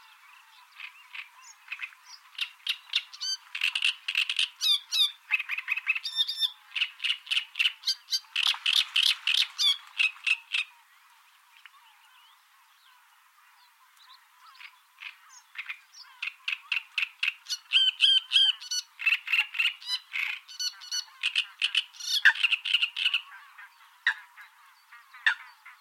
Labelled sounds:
Great Reed Warbler (Acrocephalus arundinaceus)
- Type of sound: song